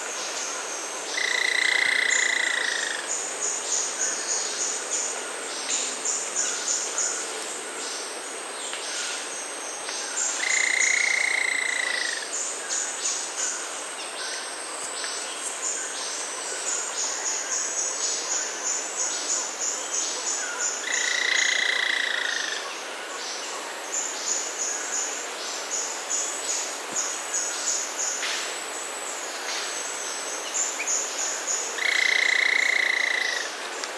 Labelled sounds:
Spot-crowned Antvireo (Dysithamnus puncticeps)
- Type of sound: call
- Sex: female
- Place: Achiote Road, Colón, Panama
- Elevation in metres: 110
- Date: 2019-01-26 10:00